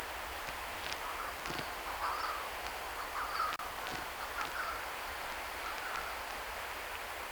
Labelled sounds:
Manx Shearwater (Puffinus puffinus)
- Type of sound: nocturnal flight call, song
- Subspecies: puffinus
- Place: Armorique Natural Regional Park (near Ouessant), Finistère, Bretagne, France
- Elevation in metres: 30
- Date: 2021-11-11 01:00